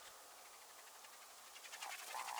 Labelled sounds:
Eurasian Woodcock (Scolopax rusticola)
- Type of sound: wing beats
- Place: Nyköping Municipality, Södermanlands län, Sweden
- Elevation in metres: 30
- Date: 2023-04-08 20:37